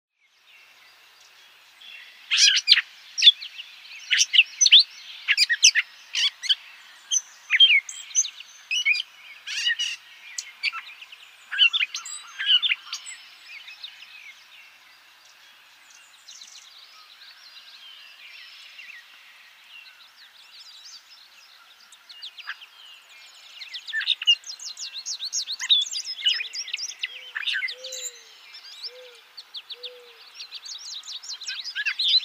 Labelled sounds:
Grey Catbird (Dumetella carolinensis)
- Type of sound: call, song
- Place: Wyalusing State Park, Wisconsin, United States
- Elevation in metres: 340
- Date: 2011-05-20 07:27